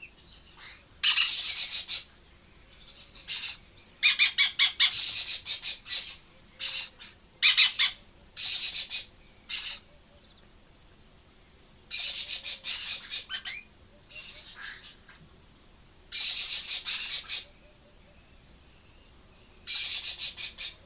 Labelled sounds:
Lesser Kestrel (Falco naumanni)